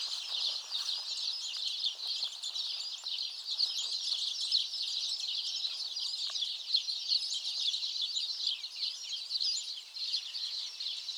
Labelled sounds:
Spanish Sparrow (Passer hispaniolensis)
- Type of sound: alarm call, call, flight call, song
- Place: Aljarafe (near Aznalcázar), Sevilla, Andalucía, Spain
- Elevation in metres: 30
- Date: 2018-05-27 11:00